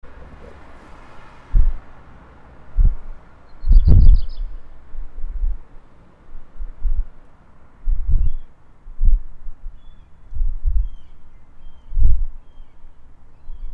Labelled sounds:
Black Redstart (Phoenicurus ochruros)
- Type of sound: aberrant, song
- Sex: male
- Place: Kristinehamn, Kristinehamn Municipality, Värmlands län, Sweden
- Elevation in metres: 50
- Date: 2022-05-27 16:00
- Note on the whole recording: Presumed hybride P. ochruros x P. phoenicurus